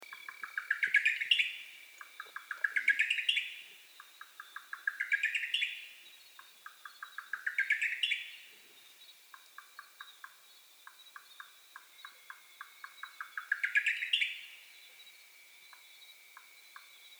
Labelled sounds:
Buff-collared Nightjar (Antrostomus ridgwayi)
- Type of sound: song
- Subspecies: ridgwayi
- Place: Pichilingue Road, Sinaloa, Mexico
- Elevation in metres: 200
- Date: 2019-04-18 05:16
- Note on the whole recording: not seen; large moon up and evident in several ways, but out of sight right here; several times gave introductory tick notes in long lead in to a song